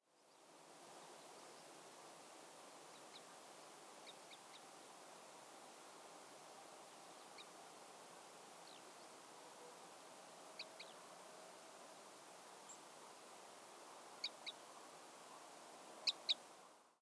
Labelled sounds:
Green Sandpiper (Tringa ochropus)
- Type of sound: flight call
- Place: Bandar Torkaman, Golestan Province, Iran
- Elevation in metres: -30
- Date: 2019-11-25 11:00